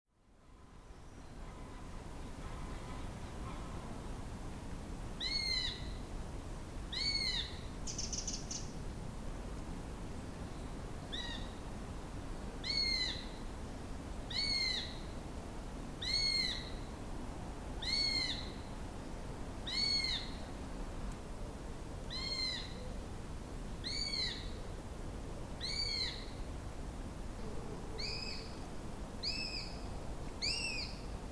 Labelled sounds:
Eurasian Sparrowhawk (Accipiter nisus)
- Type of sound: call
- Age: juvenile
- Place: Ards and North Down, Northern Ireland, United Kingdom
- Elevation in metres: 40
- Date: 2022-07-29 08:00
- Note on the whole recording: Calls from two juvenile Sparrowhawks that remained out of sight high among conifers (Norway Spruce and European Larch). Although these two were not together, they did move around the woodland and - based on their unseen calls - alighted in reasonable proximity to each other. However, after a tour of the woods, they returned to a specific area that contained a nest - inactive and, presumably, where they were raised. Calls usually took the form of three repetitions of the same note, followed by a gap of one to three minutes, then the same three notes were uttered again. One of the two had a slightly higher voice - maybe this was a juvenile male? You can hear the higher-pitched bird at 0:27 (until the 33rd second), then the lower-pitched individual at 0:36, followed by the higher-pitched bird at 0:41. The same contrast, with higher-pitched following lower-pitched, can be heard at 1:02 (lower, twice) and then from 1:05 (higher). A Greylag Goose calls a few times from 0:01; a Wren calls at 0:07